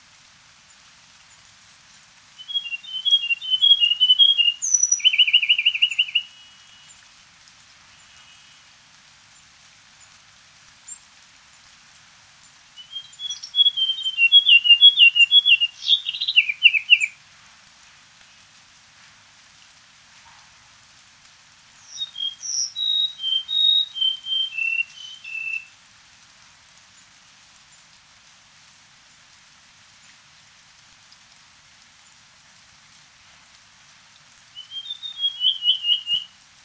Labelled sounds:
Chinese Blue Flycatcher (Cyornis glaucicomans)
- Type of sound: song